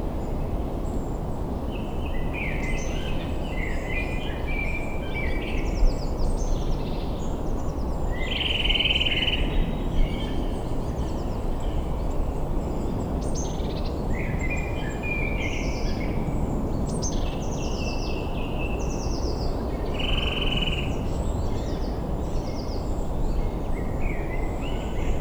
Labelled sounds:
Eurasian Nuthatch (Sitta europaea)
- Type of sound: song